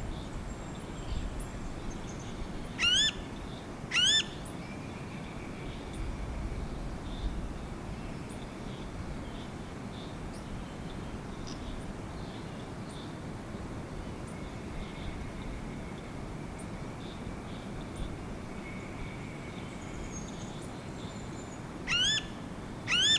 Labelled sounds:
Crimson-mantled Woodpecker (Colaptes rivolii)